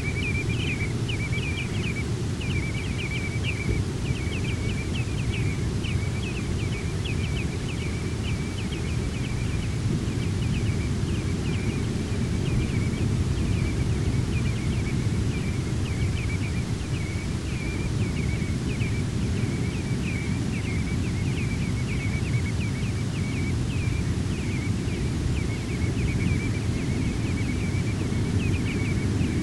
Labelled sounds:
Common Redshank (Tringa totanus)
- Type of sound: nocturnal flight call